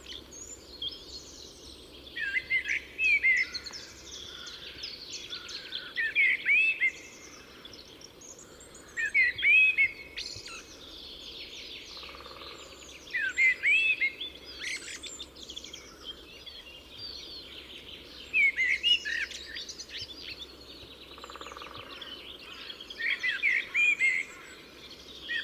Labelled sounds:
Common Blackbird (Turdus merula)